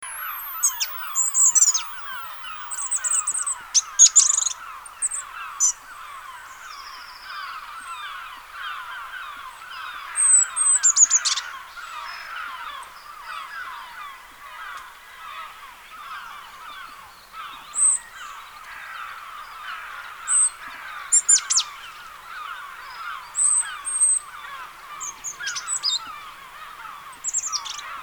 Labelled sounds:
Goldcrest (Regulus regulus)
- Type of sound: song
- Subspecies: regulus
- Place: Panbos, Katwijk, Zuid-Holland, Netherlands
- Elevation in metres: 8
- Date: 2012-03-14 10:45
- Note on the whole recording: Song full of imitations (for instance Blue Tit)